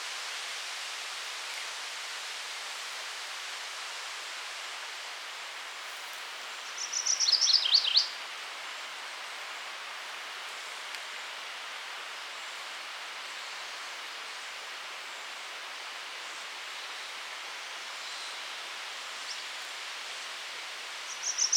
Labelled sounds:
MacGillivray's Warbler (Geothlypis tolmiei)
- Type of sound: song